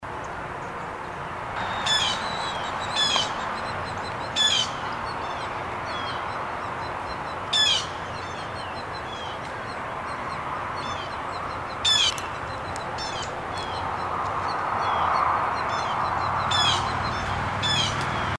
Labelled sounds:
Blue Jay (Cyanocitta cristata)
- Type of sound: call
- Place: Anclote Gulf Park, Holiday, Pasco, Florida, United States
- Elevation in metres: 0
- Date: 2013-04-03 09:00
- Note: Several birds moving through open woodland